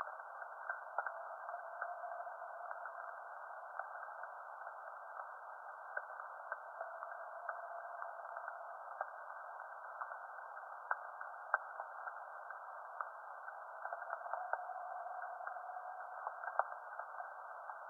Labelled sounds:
Tawny Owl (Strix aluco)
- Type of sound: song